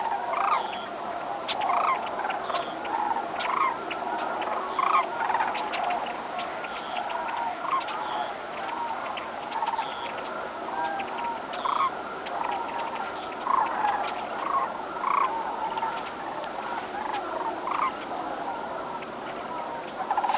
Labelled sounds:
Sandhill Crane (Antigone canadensis)
- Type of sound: call